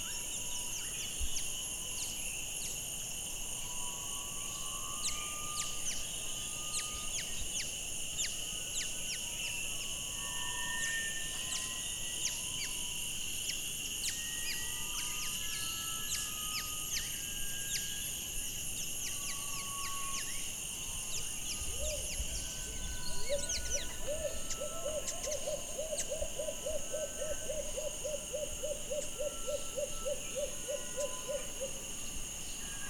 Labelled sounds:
Palau Fantail (Rhipidura lepida)
- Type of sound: call